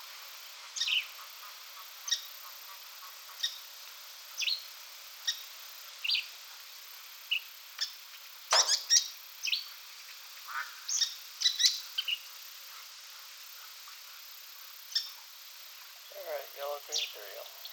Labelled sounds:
Yellow-green Vireo (Vireo flavoviridis)
- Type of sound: song